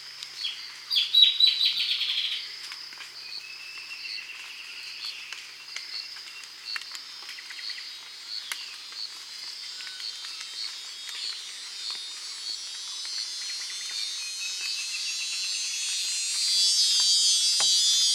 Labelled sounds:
Striated Antbird (Drymophila devillei)
- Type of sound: song